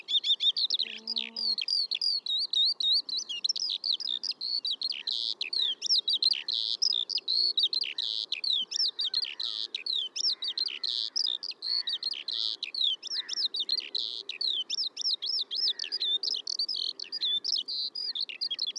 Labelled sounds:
Eurasian Skylark (Alauda arvensis)
- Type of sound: song
- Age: adult
- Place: Arrondissement des Sables-d'Olonne (near La Barre-de-Monts), Vendée, Pays de la Loire, le Champ Fourny, France
- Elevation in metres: 0
- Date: 2022-04-19 10:50